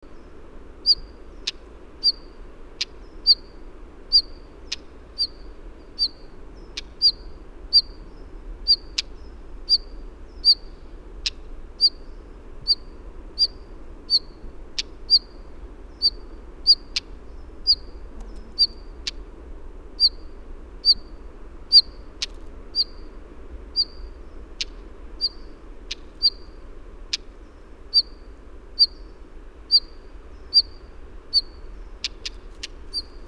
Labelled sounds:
Northern Wheatear (Oenanthe oenanthe)
- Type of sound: alarm call
- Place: Finland Inari, Pohjois-Lappi, Lapland, Finland
- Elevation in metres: 200
- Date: 2004-06-28